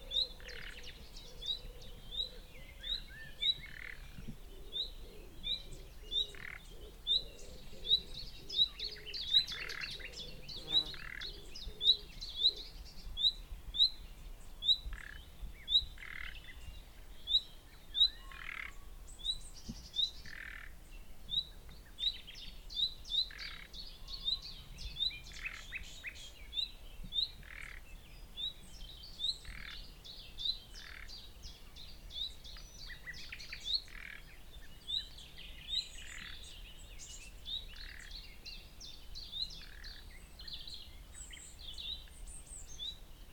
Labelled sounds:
Common Nightingale (Luscinia megarhynchos)
- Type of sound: alarm call